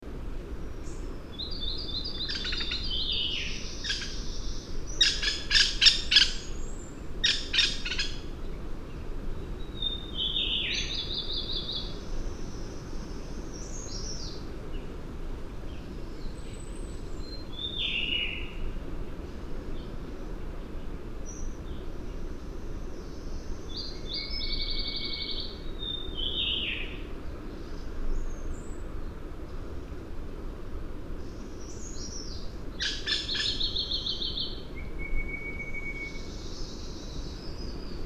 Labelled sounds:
Bay Woodpecker (Blythipicus pyrrhotis)
- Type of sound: call
- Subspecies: annamensis
- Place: Lang Bian mountain reserve, Lâm Đồng, Vietnam
- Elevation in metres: 1800
- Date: 2017-02-08 07:05